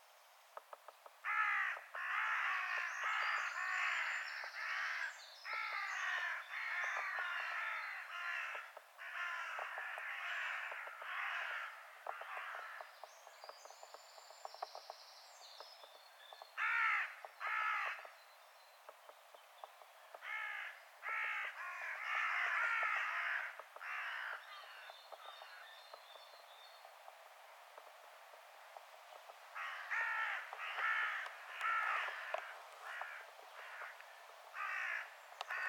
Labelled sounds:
Carrion Crow (Corvus corone)
- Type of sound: flight call